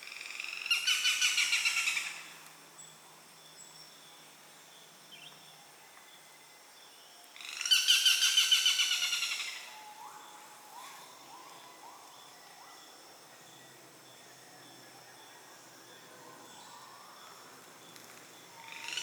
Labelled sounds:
Olive-backed Woodpecker (Gecinulus rafflesii)
- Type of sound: call